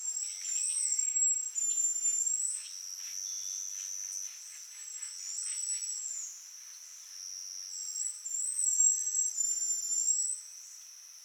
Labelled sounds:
Bicol Ground Warbler (Robsonius sorsogonensis)
- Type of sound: call, subsong
- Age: adult
- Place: Real, Quezon, Calabarzon, Philippines
- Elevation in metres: 650
- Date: 2023-07-01 10:30